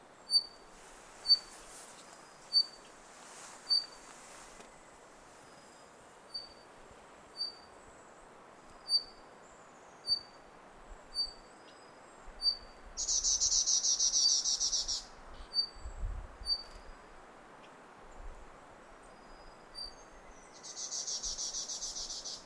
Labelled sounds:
White-tailed Robin (Myiomela leucura)
- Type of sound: call
- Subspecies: montium
- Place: Taiwan, Taichung City
- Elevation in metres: 2100
- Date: 2010-06-22 09:49